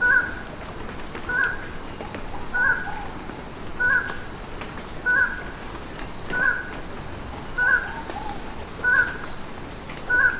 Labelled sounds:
Highland Tinamou (Nothocercus bonapartei)
- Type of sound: song